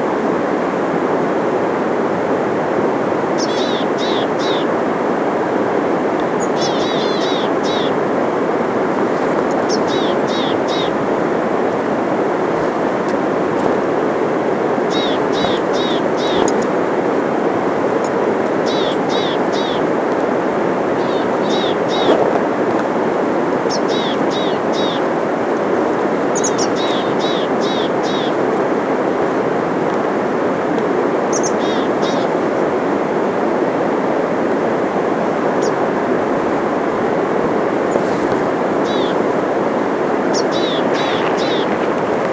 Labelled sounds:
Grey-headed Chickadee (Poecile cinctus)
- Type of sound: call